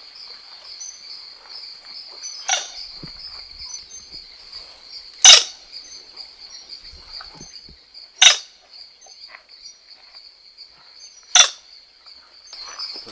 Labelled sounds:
Blue Coua (Coua caerulea)
- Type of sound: alarm call